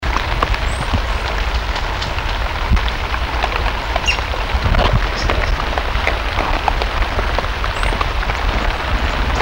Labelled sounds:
Streak-capped Spinetail (Cranioleuca hellmayri)
- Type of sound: Song
- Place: Estacion San Lorenzo arriba (PNN Sierra Nevada de Santa Marta), Vereda San Lorenzo, Mpio San Lorenzo, Magdalena, Colombia
- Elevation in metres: 2300
- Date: 2000-11-02